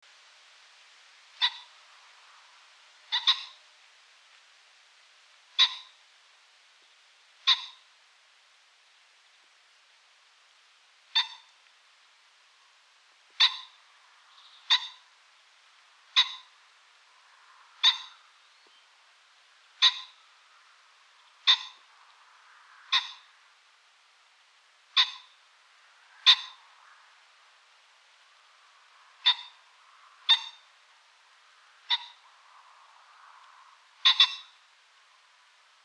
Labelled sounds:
Common Pheasant (Phasianus colchicus)
- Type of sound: call
- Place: Bylderup-Bov, Aabenraa Municipality, Region of Southern Denmark, Denmark
- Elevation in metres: 10
- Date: 2018-11-05 10:37
- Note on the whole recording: hidden in the vegetation near the little stream, long series of calls about ten minutes